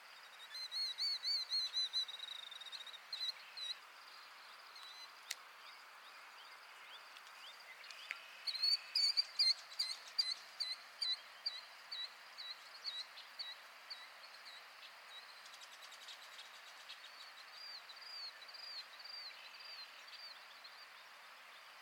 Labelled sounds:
Killdeer (Charadrius vociferus)
- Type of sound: call, song
- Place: Fort Collins, Larimer County, Colorado, United States
- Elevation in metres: 1500
- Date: 2016-06-10 06:15
- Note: North Shields Pond Natural Area, recovering gravil pit with numerous puddles and shallow pond. Recording high-pass filtered